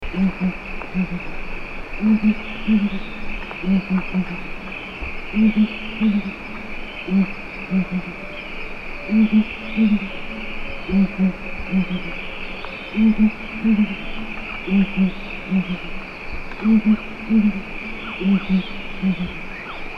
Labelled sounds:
Southern Ground Hornbill (Bucorvus leadbeateri)
- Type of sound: call
- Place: Dzalamyama - s of lodge nr dambo, Central Region, Malawi
- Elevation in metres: 1200
- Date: 2015-11-27 05:34